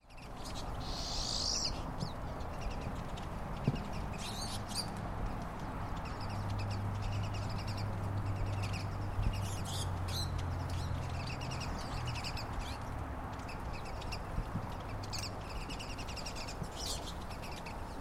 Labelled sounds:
Pine Siskin (Spinus pinus)
- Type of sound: call, song
- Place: Lacey Township, Ocean County, New Jersey, United States
- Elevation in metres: 10
- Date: 2018-12-30 08:00
- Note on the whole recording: Flock of 155 Pine Siskins attending feeders